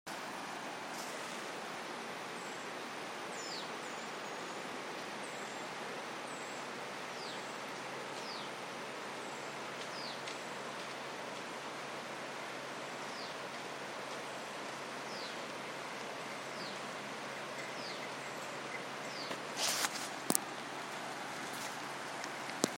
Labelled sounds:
Hutton's Vireo (Vireo huttoni)
- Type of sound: call
- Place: Washington (near Everson), Whatcom County, Washington, United States
- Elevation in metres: 140
- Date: 2019-03-16 08:00